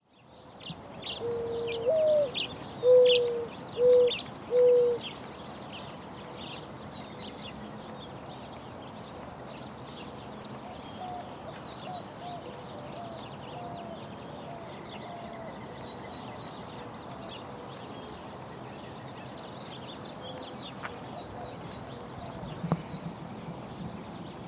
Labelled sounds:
Mourning Dove (Zenaida macroura)
- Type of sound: song
- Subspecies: marginella
- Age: adult
- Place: Rio Vista Natural Resource Park, Pima County, Arizona, United States
- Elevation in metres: 700
- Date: 2023-04-16 08:05
- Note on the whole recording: Two song phrases and then the wing flurry heard at the end as the bird took off